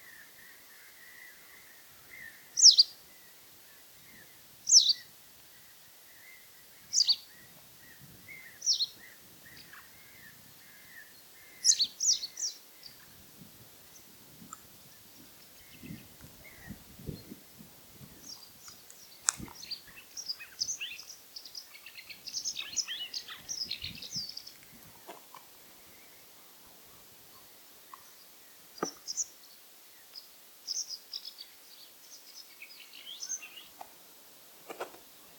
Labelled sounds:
White Wagtail (Motacilla alba)
- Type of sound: song